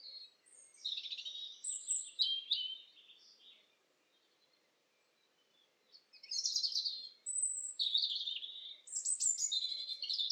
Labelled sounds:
European Robin (Erithacus rubecula)
- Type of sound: song